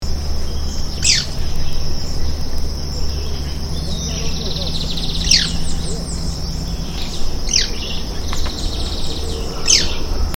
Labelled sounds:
White-bearded Manakin (Manacus manacus)
- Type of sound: call
- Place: Miracatu, São Paulo, Brazil
- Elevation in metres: 45
- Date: 2009-12-19 06:40